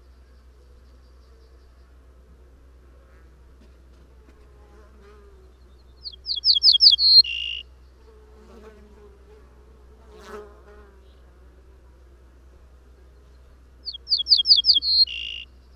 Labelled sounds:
Ortolan Bunting (Emberiza hortulana)
- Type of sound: song